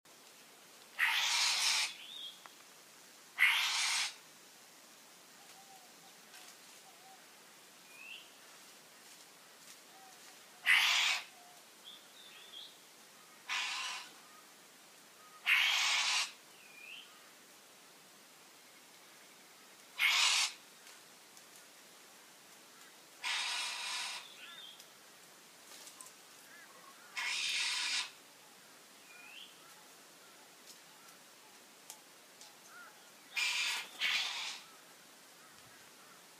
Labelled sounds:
Great Bowerbird (Chlamydera nuchalis)
- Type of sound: call
- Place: Broome Bird Observatory, Western Australia, Australia
- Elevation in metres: 20
- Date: 2015-04-25 07:14
- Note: Pindan woodland. Two birds calling to one another